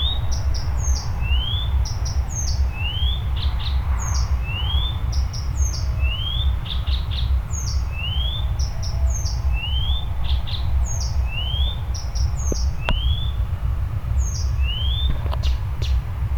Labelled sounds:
Blyth's Reed Warbler (Acrocephalus dumetorum)
- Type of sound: song